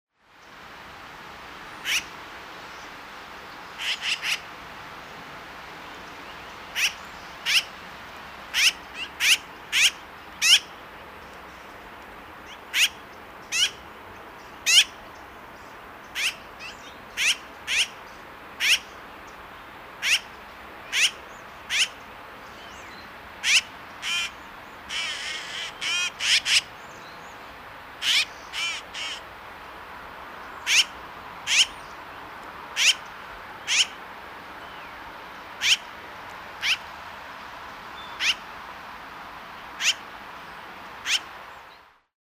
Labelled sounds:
Yellow-billed Magpie (Pica nuttalli)
- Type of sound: call
- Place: Lone Tree Rd (near Hollister), San Benito County, California, United States
- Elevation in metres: 170
- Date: 2017-01-25 07:56